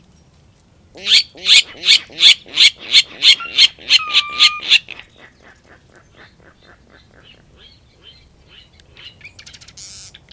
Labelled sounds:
Virginia Rail (Rallus limicola)
- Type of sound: song
- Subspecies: limicola
- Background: Sora (Porzana carolina)
- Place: Rush Ranch Open Space, Solano County, California, United States
- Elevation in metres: 0
- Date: 2017-03-11 08:30